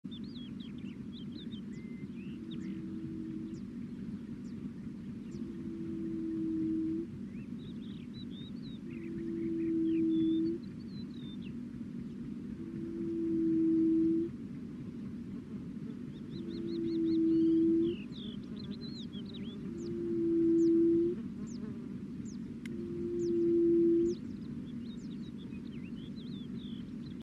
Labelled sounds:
Common Buttonquail (Turnix sylvaticus)
- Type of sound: song
- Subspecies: sylvaticus
- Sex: female
- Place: sidi moussa-oualidia, el jadida, marruecos, Morocco
- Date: 2017-06-20
- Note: Sesión de canto 1 de una hembra de torillo no demasiado activa vocalmente y que además se cambiaba mucho de lugar al cantar. El torillo andaluz tiene una interesante inversión en los papeles sexuales poco frecuente en las aves, ya que la hembra, que es más colorida y casi un tercio mayor que el macho, canta y defiende el territorio mientras que él es quien incuba y cuida de los polluelos